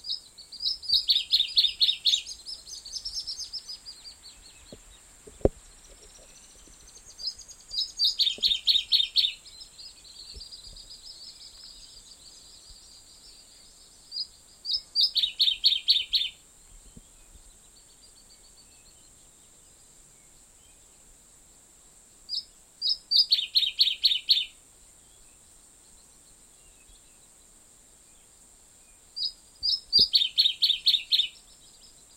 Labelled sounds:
Barratt's Warbler (Bradypterus barratti)